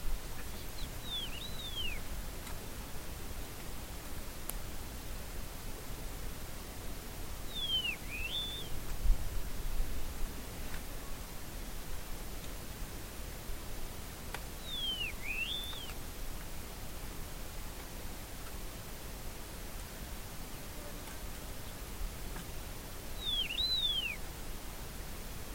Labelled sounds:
Karoo Long-billed Lark (Certhilauda subcoronata)
- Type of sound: call
- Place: Graaff-Reinet, Western District, Eastern Cape, South Africa
- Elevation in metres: 650
- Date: 2017-05-13 12:00